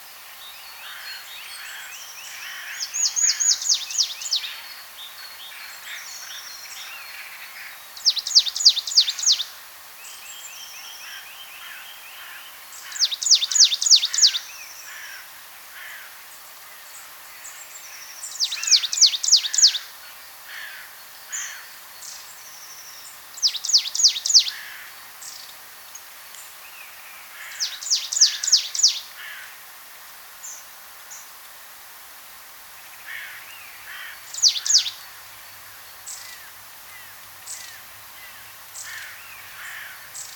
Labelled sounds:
Marsh Tit (Poecile palustris)
- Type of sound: song